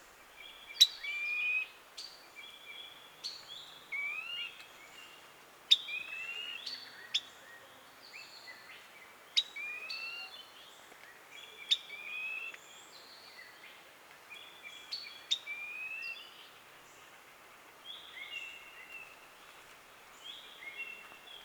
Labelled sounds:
Streaked Wren-Babbler (Gypsophila brevicaudata)
- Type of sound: alarm call